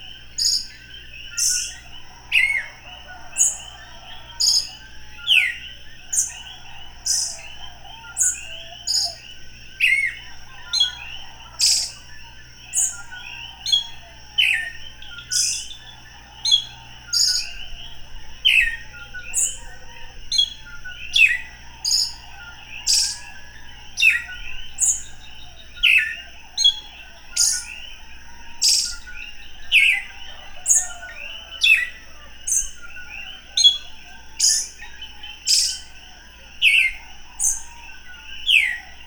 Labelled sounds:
Red-legged Thrush (Turdus plumbeus)
- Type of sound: song